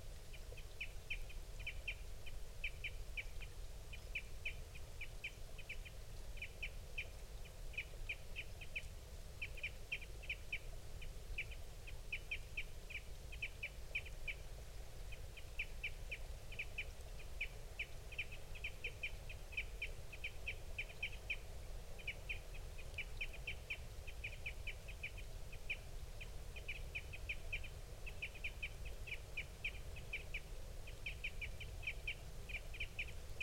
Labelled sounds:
Red Crossbill (Loxia curvirostra)